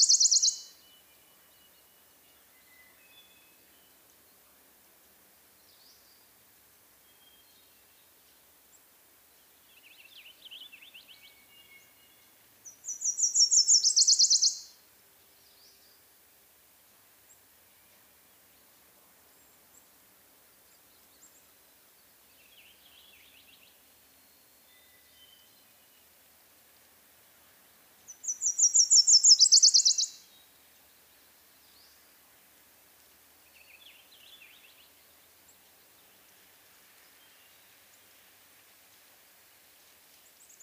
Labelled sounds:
Nashville Warbler (Leiothlypis ruficapilla)
- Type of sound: song